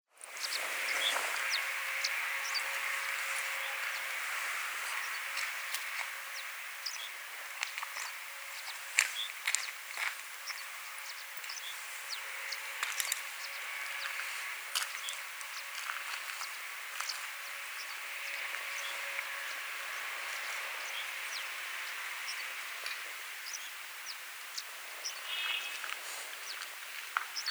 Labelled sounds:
Hellmayr's Pipit (Anthus hellmayri)
- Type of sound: song
- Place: Siberia, Santa Cruz, Bolivia
- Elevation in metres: 2600
- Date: 2016-09-10 10:00
- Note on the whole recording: Song in response to playback from a bird perched on grassy ridge above road in mosaic of cloudforest and open grass/bracken habitat. When performing skylarking display, included more buzzy notes (unfortunately, those were not captured on recording)